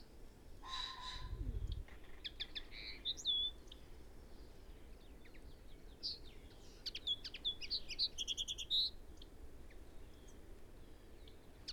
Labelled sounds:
Common Linnet (Linaria cannabina)
- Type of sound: song
- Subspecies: cannabina
- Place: Ryedale District, (near West Lutton), North Yorkshire, England, United Kingdom
- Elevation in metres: 100
- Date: 2019-04-16 06:18